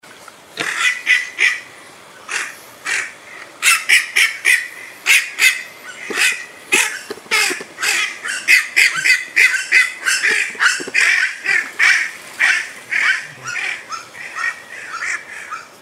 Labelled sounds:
Brazilian Merganser (Mergus octosetaceus)
- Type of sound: call
- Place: Patrocínio, Minas Gerais State, Brazil
- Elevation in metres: 950
- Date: 2012-06-09 07:05
- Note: Female, male, and another adult near the nest